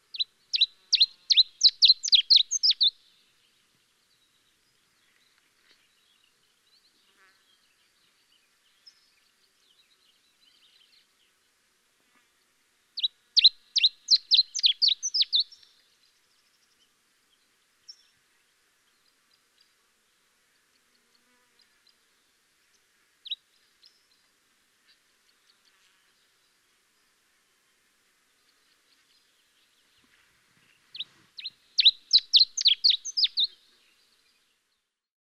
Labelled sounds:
Cape Bunting (Emberiza capensis)
- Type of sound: song